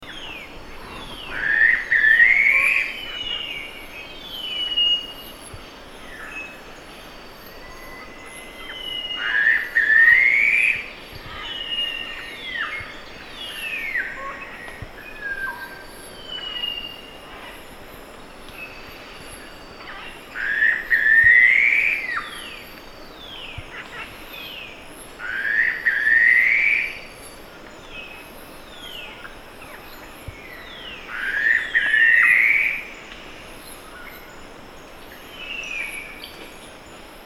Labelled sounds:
Black-faced Pitta (Pitta anerythra)
- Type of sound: song
- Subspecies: anerythra
- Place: Isabel Island - 500m sw of Tiratonga village, Solomon Islands
- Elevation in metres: 500
- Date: 2015-09-22 06:21
- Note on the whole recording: This individual was vocalizing for at least the first hour , starting as it got light, and in response to XC284258 in an adjacent territory. Same bird as XC284268. Appeared to be calling in the mid canopy, but when seen flying the origin was not determined